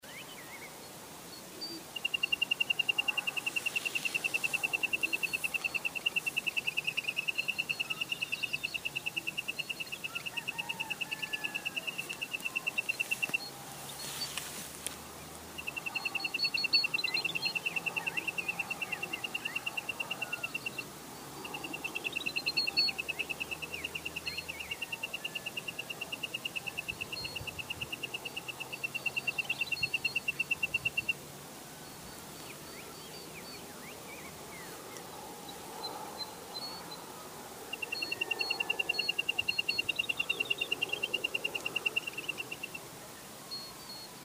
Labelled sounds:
Cricket Warbler (Spiloptila clamans)
- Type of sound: call
- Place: Rosso, Trarza, Mauritania
- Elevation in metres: 10
- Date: 2015-01-15 08:00